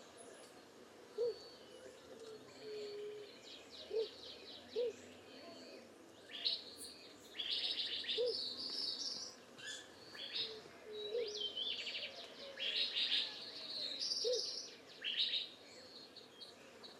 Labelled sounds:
Russet-crowned Motmot (Momotus mexicanus)